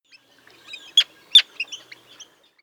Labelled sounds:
Arctic Tern (Sterna paradisaea)
- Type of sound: alarm call, call, flight call
- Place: Holm, Øksnes, Nordland, Norway
- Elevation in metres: 0
- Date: 2021-06-12 16:30